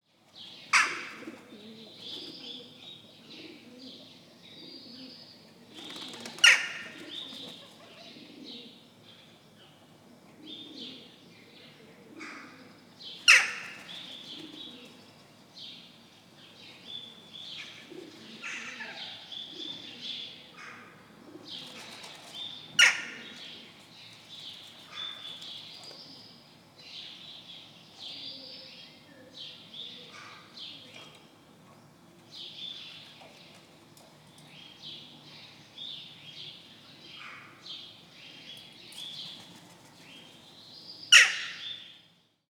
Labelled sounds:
Western Jackdaw (Coloeus monedula)
- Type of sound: call
- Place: Cordes-sur-Ciel, Tarn, Occitanie, France
- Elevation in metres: 280
- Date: 2021-04-21 07:35
- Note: d100 + em172